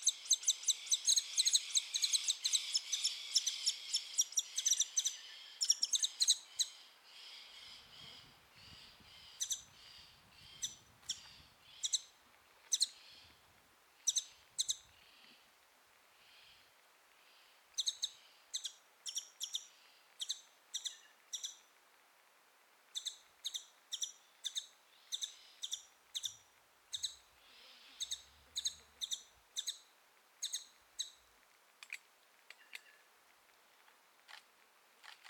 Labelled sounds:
Scimitar-billed Woodcreeper (Drymornis bridgesii)